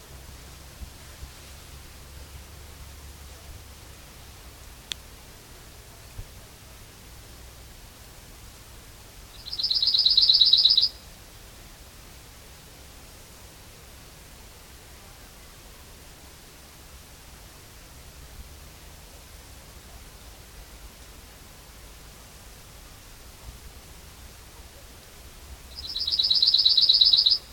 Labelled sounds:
Cirl Bunting (Emberiza cirlus)
- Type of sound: song